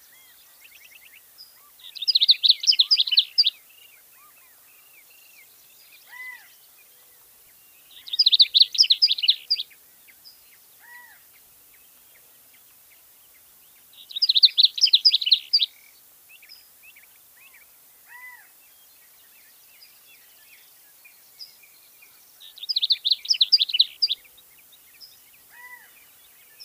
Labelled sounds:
Bell's Sparrow (Artemisiospiza belli)
- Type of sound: song